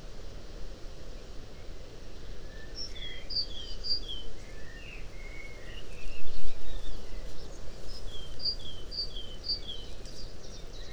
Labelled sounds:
Great Tit (Parus major)
- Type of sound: song
- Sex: male
- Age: adult
- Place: Tacumshin Lake (East End), County Wexford, Ireland
- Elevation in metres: 0
- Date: 2023-04-07 18:00